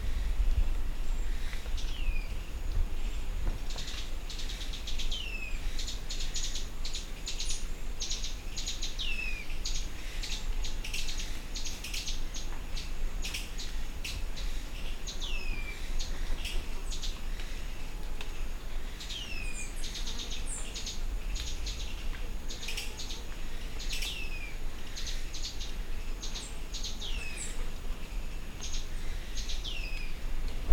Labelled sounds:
Black-throated Antbird (Myrmophylax atrothorax)
- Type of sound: call, subsong
- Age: adult
- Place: road to Piso Firme, San Ignacio, José Miguel de Velasco, Santa Cruz Department, Bolivia
- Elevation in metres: 220
- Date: 2021-05-20 10:48
- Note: In tall tierra firme not far from cerrado area. We saw a tyrant like bird about 2m above the ground in dense scrub. Maybe the same bird as XC655517 because it responded on playback of this record